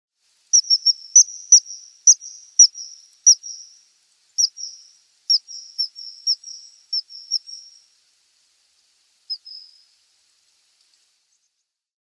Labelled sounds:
Common Kingfisher (Alcedo atthis)
- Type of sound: call, flight call
- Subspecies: atthis
- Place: Gmina Maków Podhalański (near Maków Podhalański), Powiat suski, Małopolskie, Poland
- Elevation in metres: 360
- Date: 2021-10-02 12:00